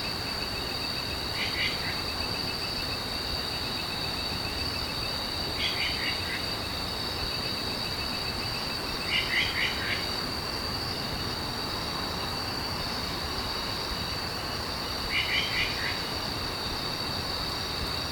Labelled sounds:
Pale-breasted Thrush (Turdus leucomelas)